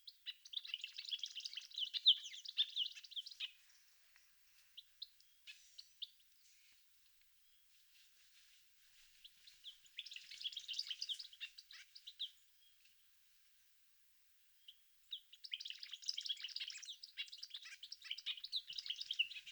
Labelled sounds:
Elegant Euphonia (Chlorophonia elegantissima)
- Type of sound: song
- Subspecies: elegantissima
- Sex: male
- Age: adult
- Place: San Agustín Etla, San Agustín Etla, Oaxaca, Mexico
- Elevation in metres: 1800
- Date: 2021-01-02 08:30